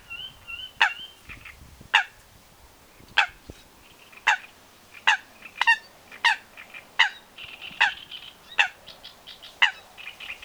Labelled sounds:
Eurasian Coot (Fulica atra)
- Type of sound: call